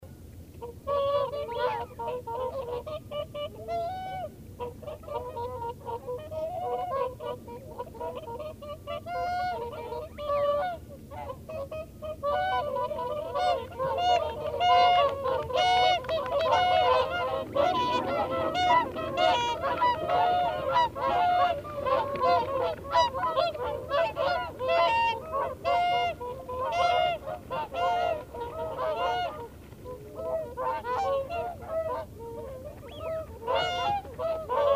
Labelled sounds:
Whooper Swan (Cygnus cygnus)
- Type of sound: call
- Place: Ouse Washes, Cambridgeshire, United Kingdom
- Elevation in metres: 0
- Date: 2010-12-06 12:00